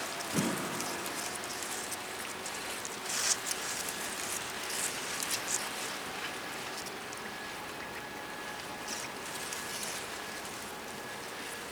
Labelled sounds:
African mole cricket (Gryllotalpa africana)
- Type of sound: calling song